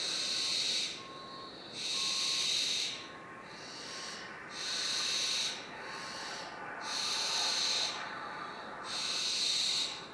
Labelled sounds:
Western Barn Owl (Tyto alba)